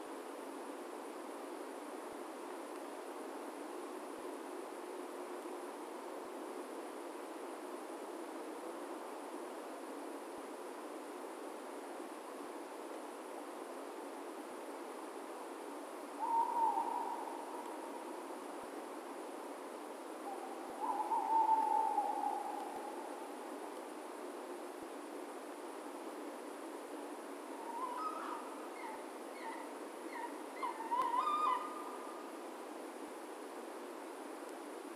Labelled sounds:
Tawny Owl (Strix aluco)